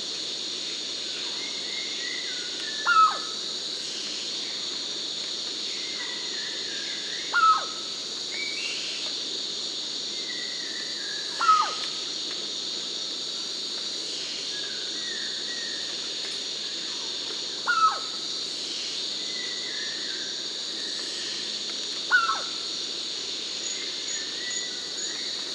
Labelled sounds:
Bornean Banded Pitta (Hydrornis schwaneri)
- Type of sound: song